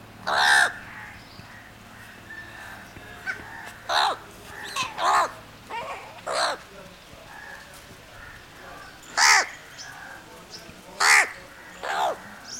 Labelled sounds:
House Crow (Corvus splendens)
- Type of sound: call